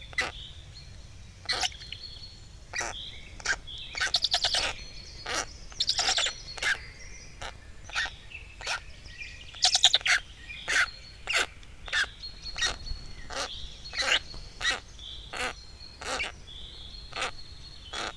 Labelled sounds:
Black Stork (Ciconia nigra)